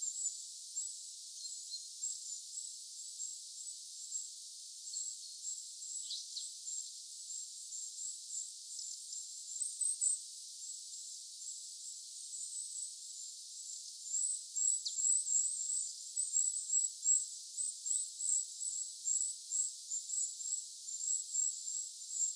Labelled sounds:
Goldcrest (Regulus regulus)
- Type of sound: call